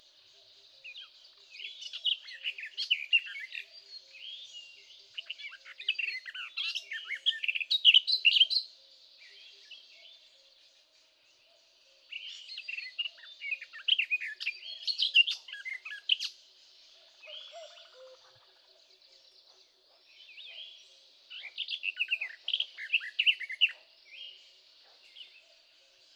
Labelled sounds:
Garden Warbler (Sylvia borin)
- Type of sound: song
- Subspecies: woodwardi
- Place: Mirnoye, Turukhansky District, Krasnoyarsk Krai, Russian Federation
- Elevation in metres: 20
- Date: 2018-06-24 02:30